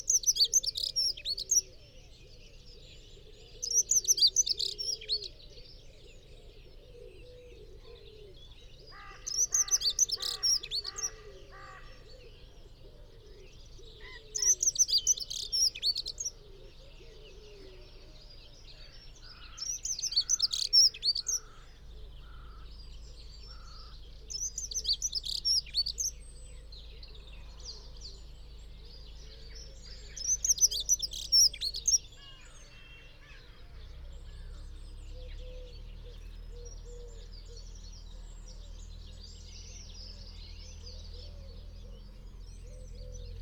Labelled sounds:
Dunnock (Prunella modularis)
- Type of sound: song
- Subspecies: occidentalis
- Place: Ryedale District (near Helperthorpe), North Yorkshire, England, United Kingdom
- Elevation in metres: 80
- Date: 2018-03-07 05:28